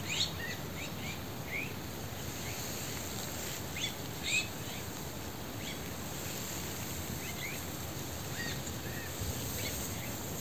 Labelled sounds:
Iberian Magpie (Cyanopica cooki)
- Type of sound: call